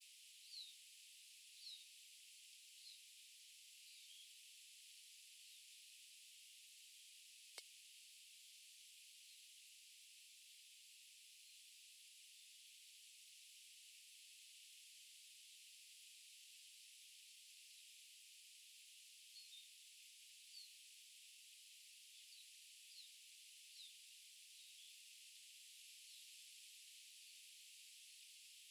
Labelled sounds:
Eurasian Siskin (Spinus spinus)
- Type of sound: call
- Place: Siebentischwald, Augsburg, Bavarian Swabia, Bavaria, Germany
- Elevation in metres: 500
- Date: 2015-01-24 07:30
- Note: - 'call' perhaps in 'flight'? >> in mixed forest - sound was trapped - For all improvement suggestions of this Bird I would be obliged!